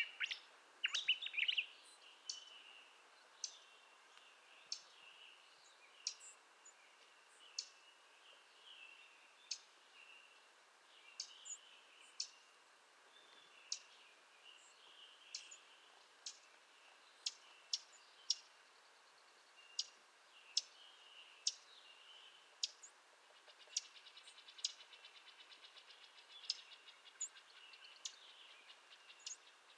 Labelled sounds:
Curve-billed Thrasher (Toxostoma curvirostre)
- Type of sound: song